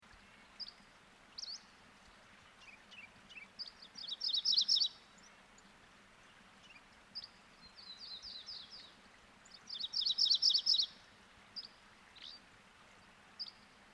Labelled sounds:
MacGillivray's Warbler (Geothlypis tolmiei)
- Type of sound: song
- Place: Mt. Haggin WMA - German Gulch access, Silver Bow County, Montana, United States
- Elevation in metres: 1700
- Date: 2013-06-05 08:23
- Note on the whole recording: Natural song from male perched on top of willow. Recording not modified